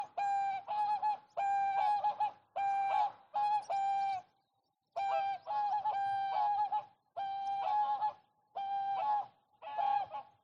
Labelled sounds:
Whooper Swan (Cygnus cygnus)
- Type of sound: duet
- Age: adult
- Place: Hudiksvall County, Gävleborgs län, Sweden
- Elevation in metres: 40
- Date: 2022-05-04 10:30